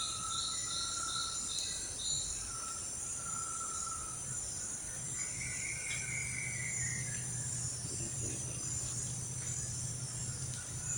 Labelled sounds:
Great Tinamou (Tinamus major)
- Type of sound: song